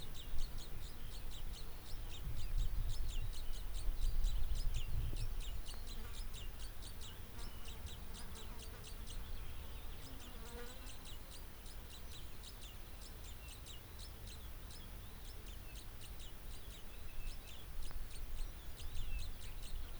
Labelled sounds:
Red Crossbill (Loxia curvirostra)
- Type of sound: begging call
- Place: Trento, Provincia di Trento, Trentino-Alto Adige, Italy
- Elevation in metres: 1700
- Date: 2017-05-14 10:15